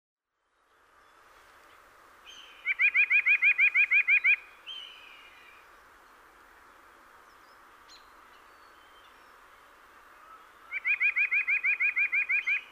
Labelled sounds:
White-breasted Nuthatch (Sitta carolinensis)
- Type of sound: song
- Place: Lower Moreland (near Huntingdon Valley), Montgomery, Pennsylvania, United States
- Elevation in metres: 40
- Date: 2014-03-21 07:05